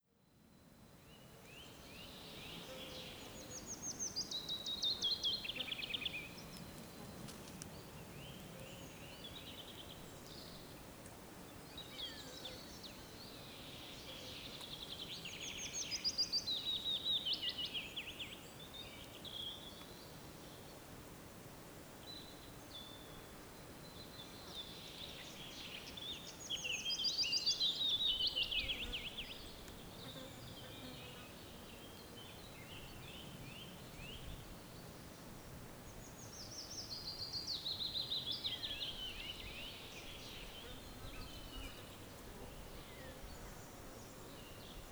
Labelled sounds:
Willow Warbler (Phylloscopus trochilus)
- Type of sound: song
- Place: Naturpark Stromberg-Heuchelberg, Baden-Württemberg, Germany
- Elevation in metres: 300
- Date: 2017-04-09 14:55
- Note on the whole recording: Mixed song. Contains elements of Common Chiffchaff song. Mixed forest. Aberrant songs in Naturpark Stromberg / Heuchelberg